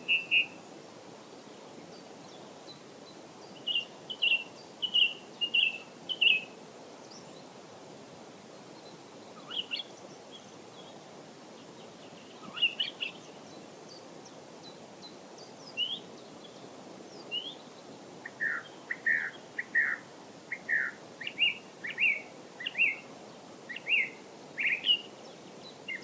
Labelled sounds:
Song Thrush (Turdus philomelos)
- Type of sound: song